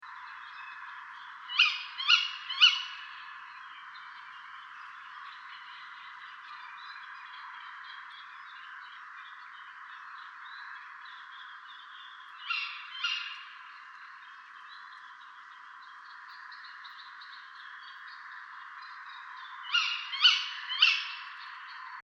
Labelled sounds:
Tawny Owl (Strix aluco)
- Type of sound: call
- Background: (Achtergrond: Kleine Karekiet)
- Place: Zouweboezem, Zuid-Holland, Netherlands
- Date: 2007-05-19 04:35